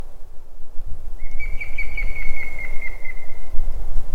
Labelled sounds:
Grey-headed Woodpecker (Picus canus)
- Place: Uppsala, Uppsala län, Sweden
- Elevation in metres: 60
- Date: 2021-03-22 10:39